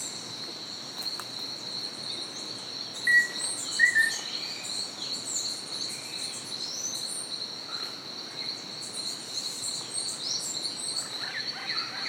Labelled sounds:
Black-faced Antthrush (Formicarius analis)
- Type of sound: song